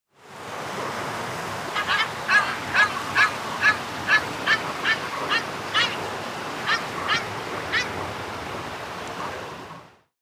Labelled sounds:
Heermann's Gull (Larus heermanni)
- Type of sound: call
- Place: La Jolla Cove, San Diego County, California, United States
- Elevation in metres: 10
- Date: 2017-01-09 06:37
- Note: adult, a dozen on the rocks by the ocean with dozens of Brandt's Cormorants